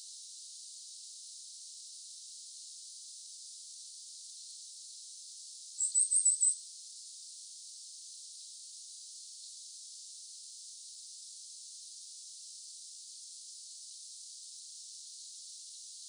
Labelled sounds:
Coal Tit (Periparus ater)
- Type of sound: call